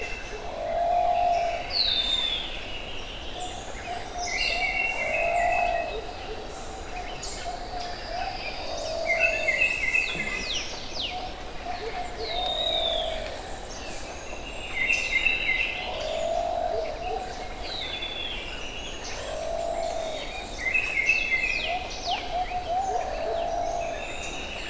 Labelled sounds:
Short-billed Pigeon (Patagioenas nigrirostris)
- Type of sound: call
- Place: Bonampak, Chiapas, Mexico
- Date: 2003-04-10 10:15
- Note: ID certainty 100%. (Archiv. tape 165 side A track 6 seq. A)